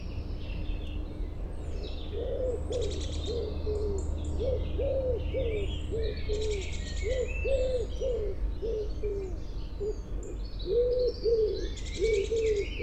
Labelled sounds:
Common Wood Pigeon (Columba palumbus)
- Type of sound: song
- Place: Ireland (near Cobh), Cork, County Cork, Ireland
- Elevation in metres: 30
- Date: 2021-02-07 9:00